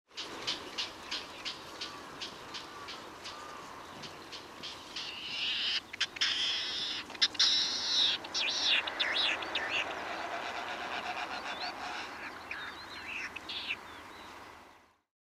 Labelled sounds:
Latham's Snipe (Gallinago hardwickii)
- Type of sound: song
- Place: Kiritappu area, Hokkaido, Japan
- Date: 2015-06-03 7:00